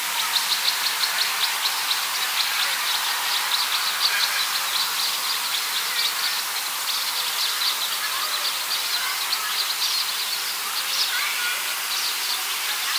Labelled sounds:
Red Crossbill (Loxia curvirostra)
- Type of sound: flight call
- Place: Orcas Island (near Eastsound), San Juan, Washington, United States
- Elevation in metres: 0
- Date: 2012-09-22 10:00
- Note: Audio scraped from a movie made with an iPad while waiting for the Orcas Island ferry